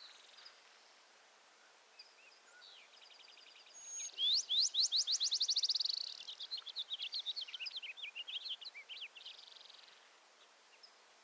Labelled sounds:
Black-chinned Sparrow (Spizella atrogularis)
- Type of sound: song